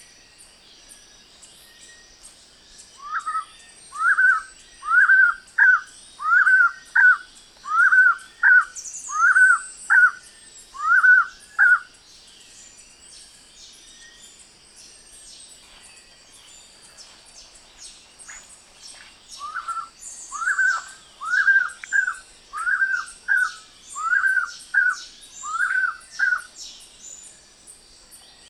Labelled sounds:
Collared Puffbird (Bucco capensis)
- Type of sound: song